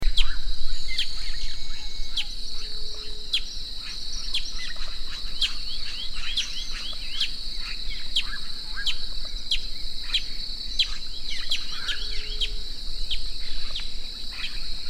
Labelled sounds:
Brazilian Tanager (Ramphocelus bresilia)
- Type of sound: call
- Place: Reserva Ecológica de Guapi Açu (REGUA), RJ, Brazil
- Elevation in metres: 30
- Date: 2014-09-19 05:54
- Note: Chip call notes from bird in mixed flock along edge of large wetland pond at dawn